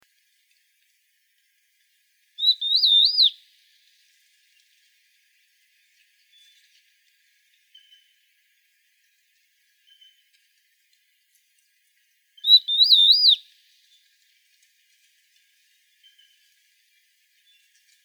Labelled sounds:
Stripe-backed Antbird (Myrmorchilus strigilatus)
- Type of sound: song
- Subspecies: strigilatus
- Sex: female, male
- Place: Baraúna, Rio Grande do Norte, Brazil
- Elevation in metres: 150
- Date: 2018-11-29 08:53